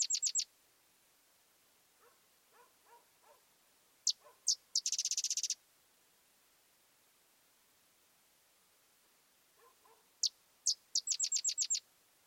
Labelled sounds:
Sedge Wren (Cistothorus stellaris)
- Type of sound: song